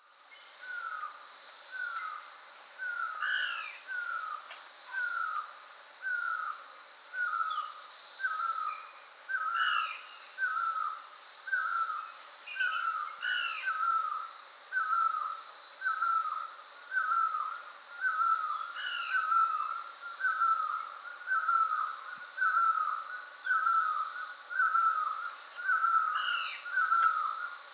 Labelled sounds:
Great Barbet (Psilopogon virens)
- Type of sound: call, song
- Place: Gokarna Forest Resort, Kathmandu, Nepal
- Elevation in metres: 1400
- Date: 2023-10-08 06:00